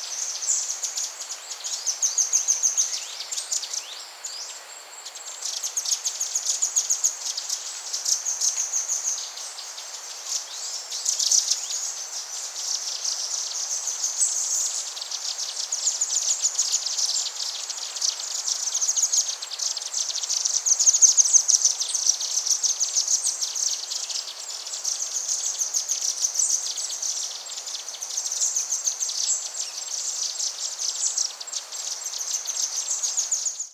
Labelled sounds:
Burmese Nuthatch (Sitta neglecta)
- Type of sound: song